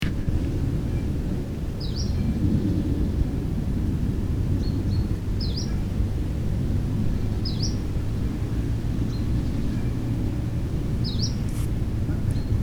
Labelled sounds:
Hume's Leaf Warbler (Phylloscopus humei)
- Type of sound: call
- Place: Gibraltar Point NNR (near Skegness), Lincolnshire, England, United Kingdom
- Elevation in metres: 0
- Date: 2013-12-04 14:30